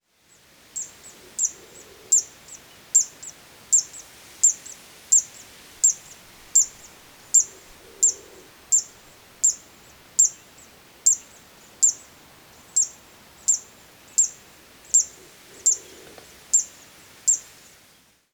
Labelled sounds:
Zitting Cisticola (Cisticola juncidis)
- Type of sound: call
- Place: Marjal dels Moros (Sagunt), Valencia, Comunidad Valenciana, Spain
- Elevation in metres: 0
- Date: 2020-06-30 12:25